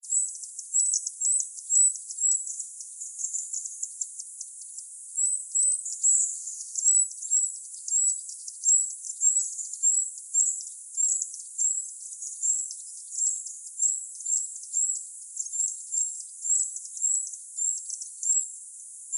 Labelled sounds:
Goldcrest (Regulus regulus)
- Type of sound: (frightening call), call
- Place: Augsburg, Siebentischwald, (ObgaWe), Germany
- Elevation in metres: 500
- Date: 2013-10-28 09:30
- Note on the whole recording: recorded in mixed forest - the original sound of this birds is XC152863